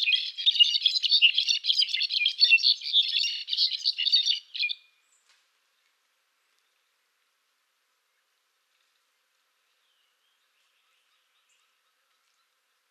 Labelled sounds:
Brown-backed Solitaire (Myadestes occidentalis)
- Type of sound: song